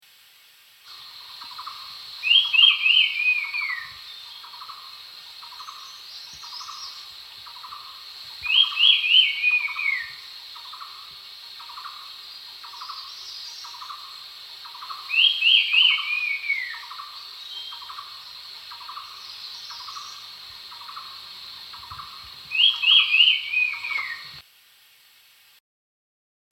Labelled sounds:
Rufous-backed Sibia (Leioptila annectens)
- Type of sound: song
- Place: Deo Nui San, Vietnam
- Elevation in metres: 1500